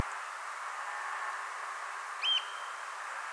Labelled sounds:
Eurasian Oystercatcher (Haematopus ostralegus)
- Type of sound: flight call
- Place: Maarn, Utrechtse Heuvelrug, Utrecht, Netherlands
- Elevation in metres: 10
- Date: 2018-07-10 23:00